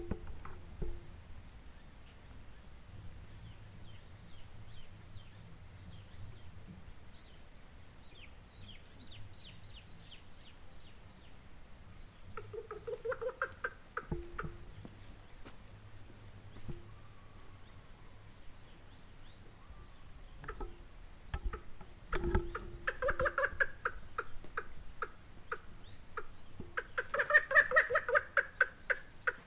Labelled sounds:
Andean Motmot (Momotus aequatorialis)
- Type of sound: flight call, song
- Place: Santa Rosa de Osos, Antioquia, Colombia
- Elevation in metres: 2700
- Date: 2016-04-13 18:30
- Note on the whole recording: the same individual of the recording XC329986